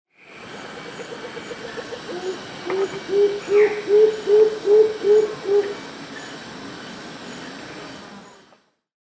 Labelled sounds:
Superb Fruit Dove (Ptilinopus superbus)
- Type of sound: song
- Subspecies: superbus
- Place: Kaitare'ei, Kunua District, Autonomous Region of Bougainville, Papua New Guinea
- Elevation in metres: 700
- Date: 2019-10-22 16:50